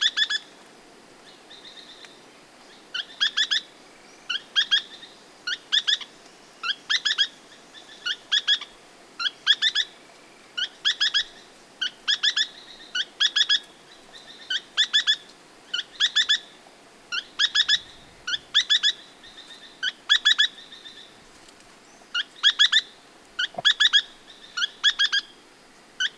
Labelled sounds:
Spix's Spinetail (Synallaxis spixi)
- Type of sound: canto